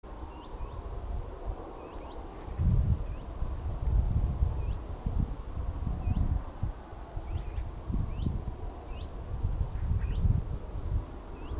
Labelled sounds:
Common Chiffchaff (Phylloscopus collybita)
- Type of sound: call
- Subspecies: tristis
- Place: Nizhnii Baskunchak, Akhtubinsky District, Astrakhanskaya oblast', Russian Federation
- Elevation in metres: -20
- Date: 2021-09-26 07:00